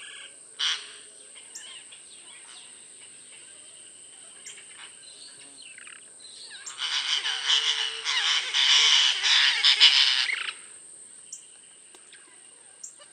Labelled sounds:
White-fronted Amazon (Amazona albifrons)
- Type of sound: call